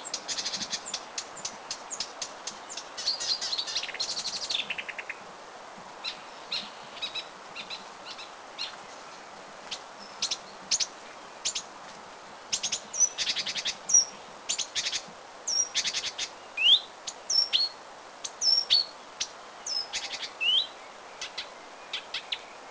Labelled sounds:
Marsh Warbler (Acrocephalus palustris)
- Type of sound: song